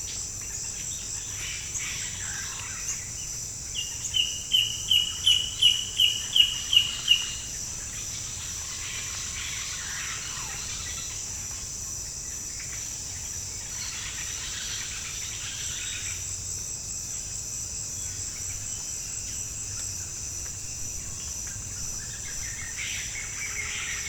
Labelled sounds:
Bamboo Antshrike (Cymbilaimus sanctaemariae)
- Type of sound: song
- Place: Peru
- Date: 2008-07-11